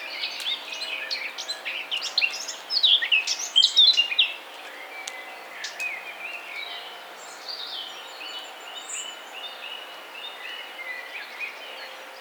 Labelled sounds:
Eurasian Blackcap (Sylvia atricapilla)
- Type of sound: song